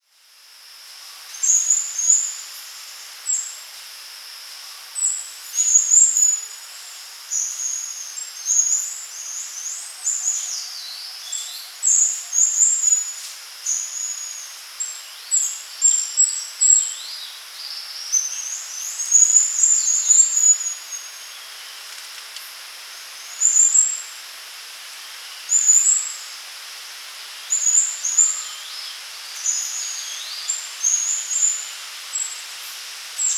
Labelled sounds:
Guaiabero (Bolbopsittacus lunulatus)
- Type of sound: song
- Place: Bluewater, Baggao, Cagayan, Cagayan Valley, Philippines
- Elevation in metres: 190
- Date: 2024-03-24 12:36